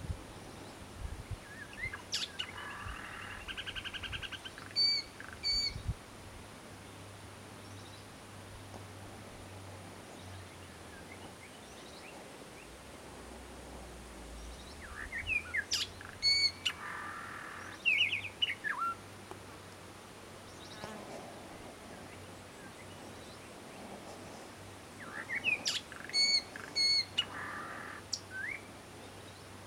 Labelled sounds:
Blue-and-white Mockingbird (Melanotis hypoleucus)
- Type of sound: song
- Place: Chalatenango, El Salvador
- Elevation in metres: 1300
- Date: 2015-05-01 13:00